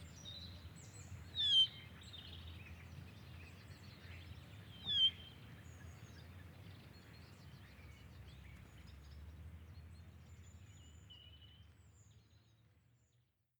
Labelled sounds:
Common Starling (Sturnus vulgaris)
- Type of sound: song